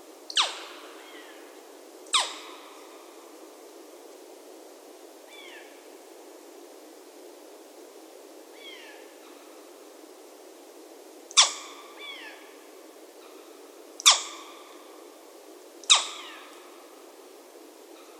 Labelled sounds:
Boreal Owl (Aegolius funereus)